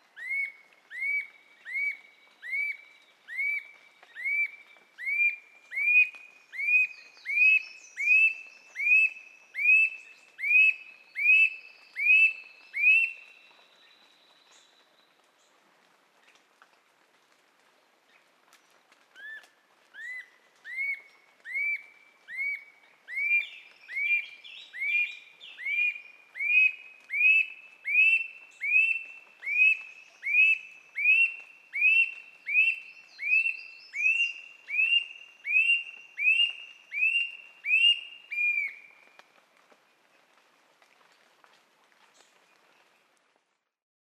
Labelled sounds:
Grey-hooded Attila (Attila rufus)
- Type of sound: song